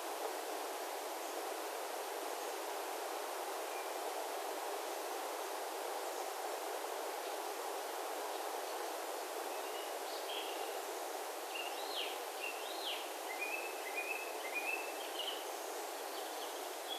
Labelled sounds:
Song Thrush (Turdus philomelos)